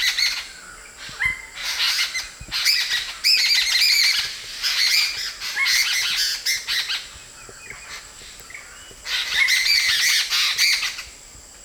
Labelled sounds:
Jungle Babbler (Argya striata)
- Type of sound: call